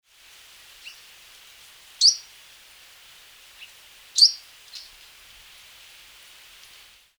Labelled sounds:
Yellow-bellied Hyliota (Hyliota flavigaster)
- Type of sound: call
- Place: Kasanka National Park, Zambia
- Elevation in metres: 1200
- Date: 2020-04-09
- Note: commonly uttered call when foraging in mixed-species flocks